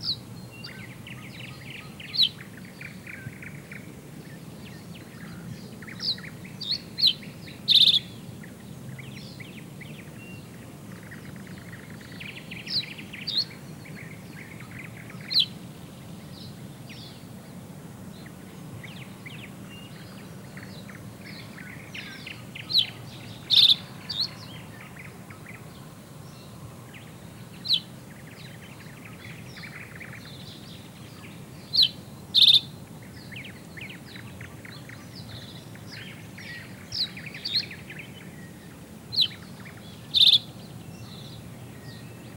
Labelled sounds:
Common Reed Bunting (Emberiza schoeniclus)
- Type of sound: song